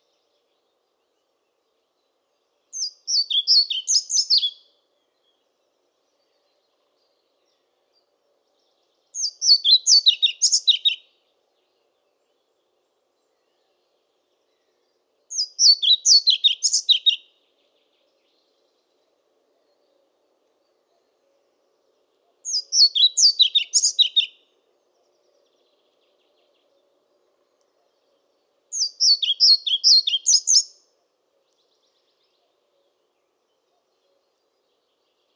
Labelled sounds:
European Pied Flycatcher (Ficedula hypoleuca)
- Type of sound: song